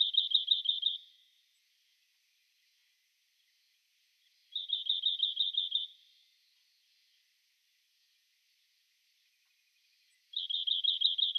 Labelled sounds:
Rock Wren (Salpinctes obsoletus)
- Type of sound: song